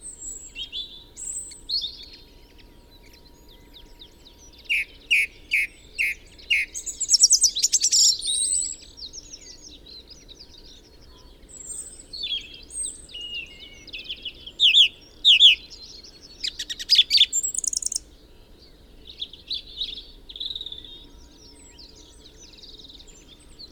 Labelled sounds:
Song Thrush (Turdus philomelos)
- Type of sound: song